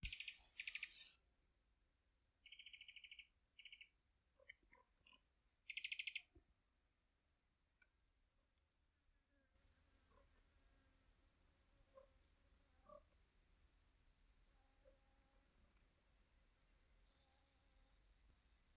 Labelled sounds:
Cuban Tody (Todus multicolor)
- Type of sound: song
- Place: Guantanamo Bay Naval Station, Cuba
- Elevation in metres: 40
- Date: 2018-04-19 10:30
- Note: two CUTO were flitting around really close and I was able to get audio od the sounds they make while flying. audio has been noise reduced